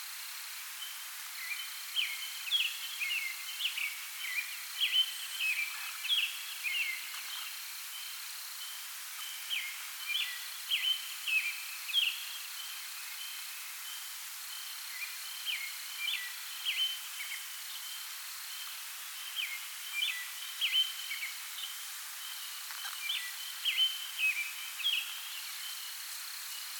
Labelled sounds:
American Robin (Turdus migratorius)
- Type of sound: song
- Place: Hendrix Habitat - Fairview, Williamson County, Tennessee, United States
- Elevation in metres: 260
- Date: 2020-04-07 05:00
- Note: Recorded using iPhone 11 Pro Max with iQ7 recorder